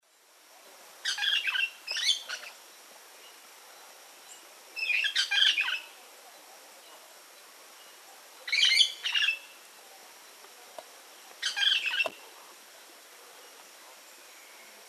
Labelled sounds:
Brown-hooded Parrot (Pyrilia haematotis)
- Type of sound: call
- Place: Esperanza Verde, Nicaragua
- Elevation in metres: 1100